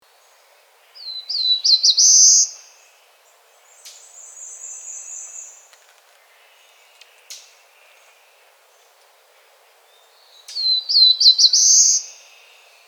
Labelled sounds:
Black-throated Blue Warbler (Setophaga caerulescens)
- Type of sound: song
- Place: Goshen, Hampshire Co., Massachusetts, United States
- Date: 2008-06-20 10:30